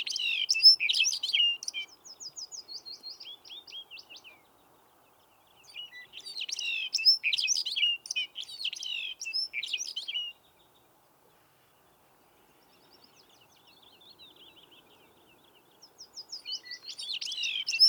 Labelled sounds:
Lapland Longspur (Calcarius lapponicus)
- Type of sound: song